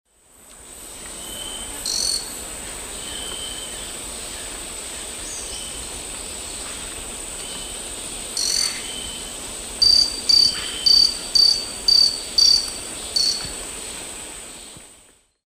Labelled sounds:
Short-tailed Pygmy Tyrant (Myiornis ecaudatus)
- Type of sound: call, song
- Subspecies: ecaudatus
- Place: Loreto: between Iquitos and mouth of Río Napo, Peru
- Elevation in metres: 100